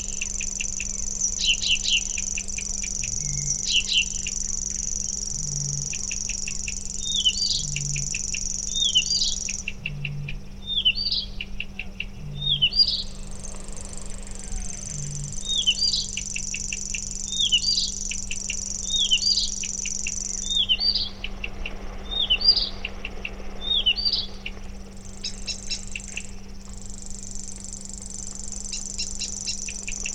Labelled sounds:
Common Grasshopper Warbler (Locustella naevia)
- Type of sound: song